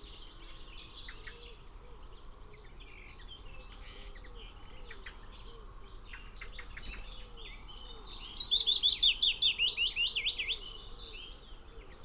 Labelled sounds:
Willow Warbler (Phylloscopus trochilus)
- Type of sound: song